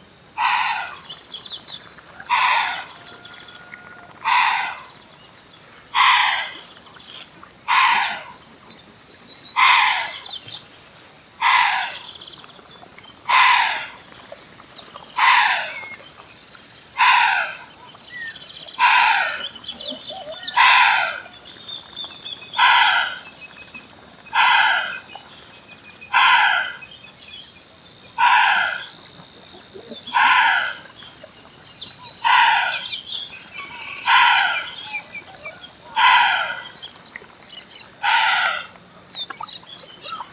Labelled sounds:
Jabiru (Jabiru mycteria)
- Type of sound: call